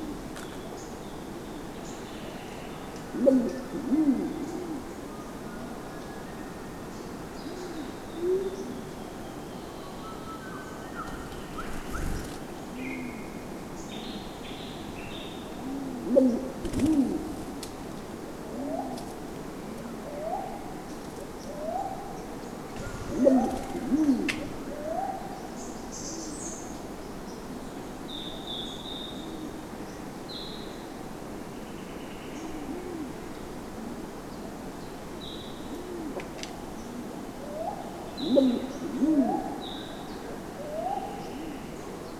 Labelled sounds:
Wompoo Fruit Dove (Ptilinopus magnificus)
- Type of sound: call